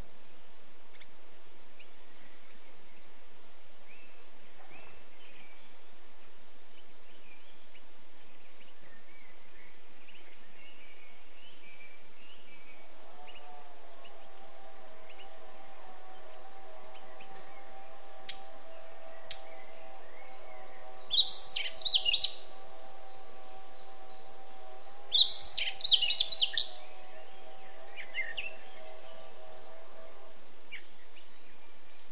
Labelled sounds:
Eurasian Blackcap (Sylvia atricapilla)
- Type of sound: song